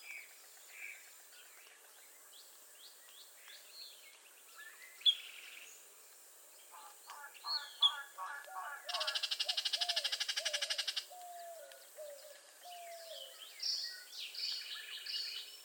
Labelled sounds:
Streak-backed Oriole (Icterus pustulatus)